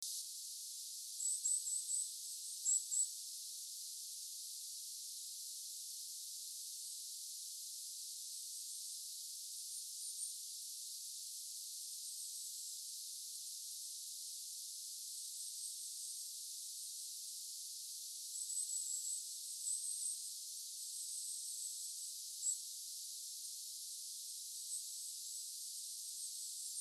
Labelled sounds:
Goldcrest (Regulus regulus)
- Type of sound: call
- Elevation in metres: 500
- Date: 2016-10-27 18:30
- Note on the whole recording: "contact call & soft call?" -- in mixed forest - sound was trapped